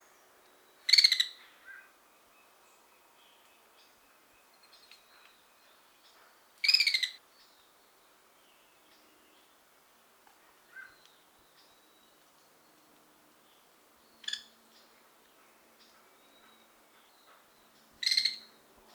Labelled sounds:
Eye-ringed Tody-Tyrant (Hemitriccus orbitatus)
- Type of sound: song
- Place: Joinville, Santa Catarina, Brazil
- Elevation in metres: 20
- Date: 2017-10-05 07:30